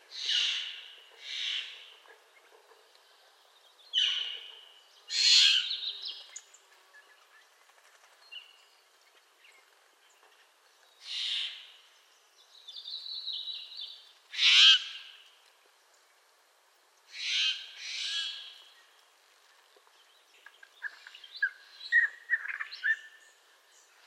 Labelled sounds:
Steller's Jay (Cyanocitta stelleri)
- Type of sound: call